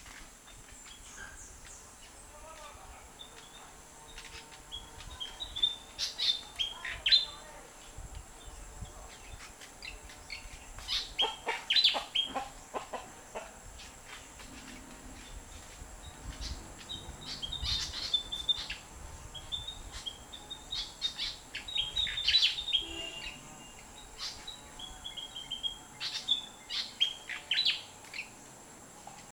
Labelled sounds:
Philippine Pied Fantail (Rhipidura nigritorquis)
- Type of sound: call